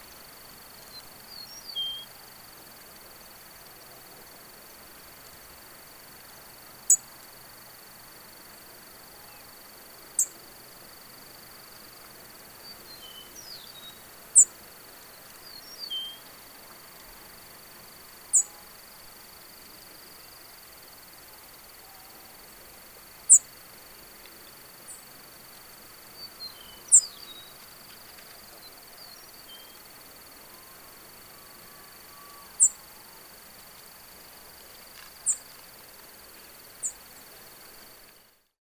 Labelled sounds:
Savannah Sparrow (Passerculus sandwichensis)
- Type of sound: call